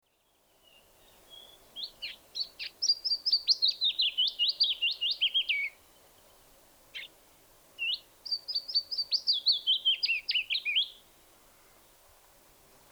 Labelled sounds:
Willow Warbler (Phylloscopus trochilus)
- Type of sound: song
- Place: Helgøya, Ringsaker, Hedmark, Norway
- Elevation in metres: 280
- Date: 2018-05-06 16:50